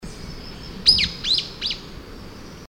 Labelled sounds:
Golden-crowned Flycatcher (Myiodynastes chrysocephalus)
- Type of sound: call
- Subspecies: minor
- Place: El Oro: Reserva Buenaventura 9 km WNW Piñas, Ecuador
- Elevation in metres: 900
- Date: 1991-04-15 06:31